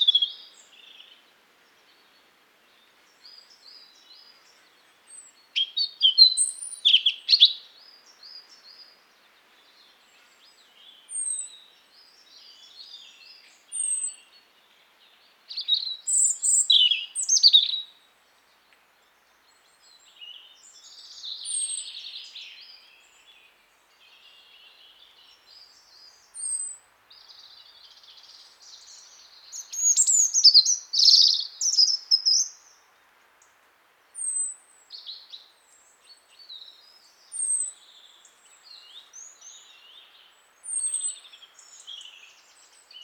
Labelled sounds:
European Robin (Erithacus rubecula)
- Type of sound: song